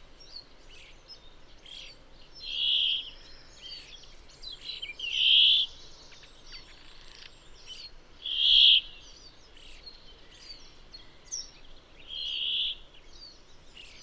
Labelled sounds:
Brambling (Fringilla montifringilla)
- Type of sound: song